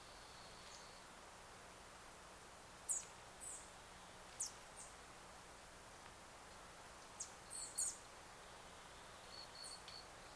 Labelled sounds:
Bay-headed Tanager (Tangara gyrola)
- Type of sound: song
- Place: Parque Regional Barbas-Bremen, Filandia, Quindio. Sector Bremen-Buenos Aires, Colombia
- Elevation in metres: 1900
- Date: 2009-04-06 14:30
- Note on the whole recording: Two birds foraging Habitat: Bremen to Buenos Aires trail, Secondary montane forest. Weather: Sunny and clear Code: OHM056A1742 Tangara gyrola Equipment: Marantz PMD 222 with Sennheiser ME 66, TDK 60 SA-II